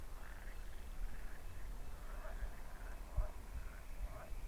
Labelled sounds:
Baillon's Crake (Zapornia pusilla)
- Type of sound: Contact call, call
- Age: adult
- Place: Arrondissement d'Abbeville (near Port-le-Grand), Somme, Hauts-de-France, France
- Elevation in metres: 0
- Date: 2021-05-30 02:07